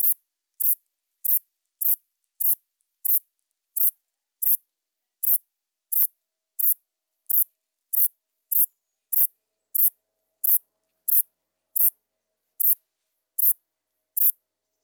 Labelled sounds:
Ephippiger diurnus
- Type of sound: calling song